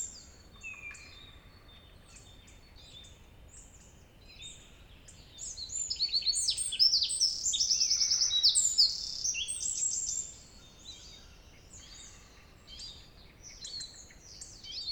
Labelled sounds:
Eurasian Wren (Troglodytes troglodytes)
- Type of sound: song